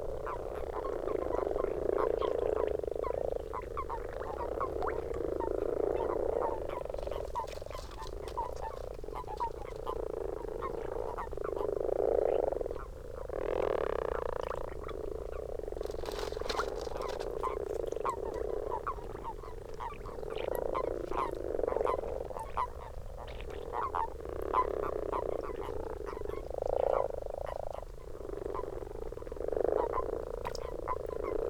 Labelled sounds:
Common Frog (Rana temporaria)
- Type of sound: advertisement call